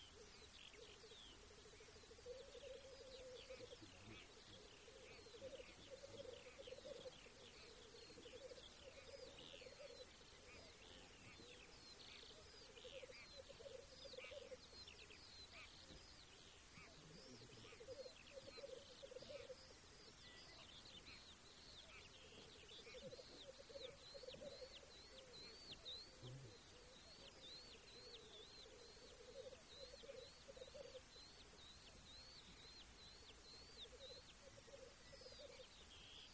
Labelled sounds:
Black Grouse (Lyrurus tetrix)
- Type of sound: song
- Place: Niedersachsen, Germany
- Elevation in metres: 90
- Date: 2021-05-29 06:39
- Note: Tascam DR-05X – recording not modified. Habitat: heath land